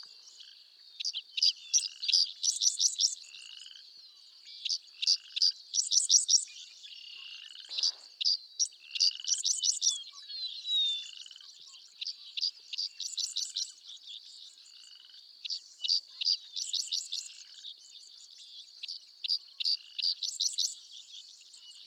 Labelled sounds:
Dickcissel (Spiza americana)
- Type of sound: dawn song